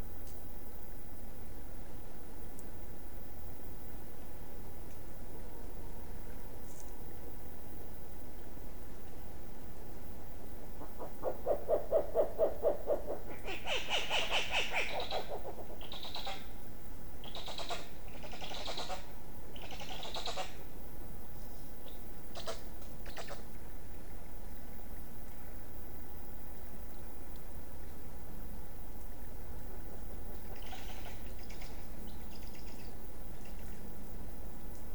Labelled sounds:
Rufous-legged Owl (Strix rufipes)